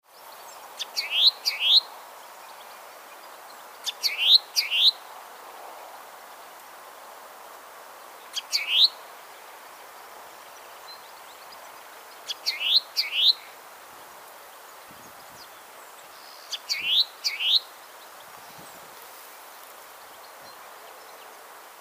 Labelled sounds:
Sombre Tit (Poecile lugubris)
- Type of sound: call, song
- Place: Ayvalık, Turkey
- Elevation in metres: 2
- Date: 2012-04-08 11:00